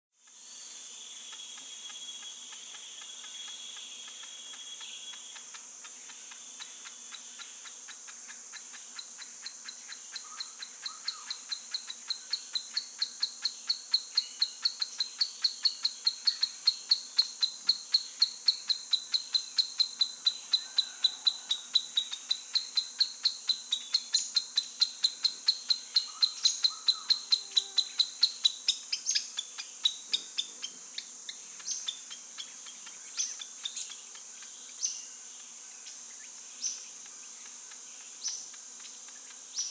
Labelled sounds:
Plain-winged Woodcreeper (Dendrocincla turdina)
- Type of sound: song
- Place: Intervales State Park. Residential area, Brazil
- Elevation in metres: 850
- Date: 2013-12-26 16:30